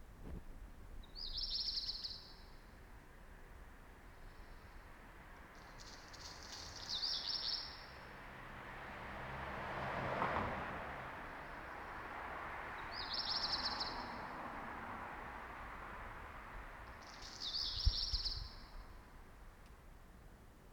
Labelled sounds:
Black Redstart (Phoenicurus ochruros)
- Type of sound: song